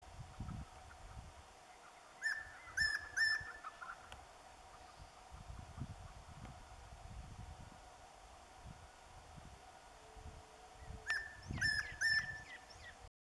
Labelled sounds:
Tawny Antpitta (Grallaria quitensis)
- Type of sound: song
- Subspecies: quitensis
- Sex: male
- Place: Murillo, Tolima, Colombia
- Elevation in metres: 3600
- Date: 2014-03-19 16:30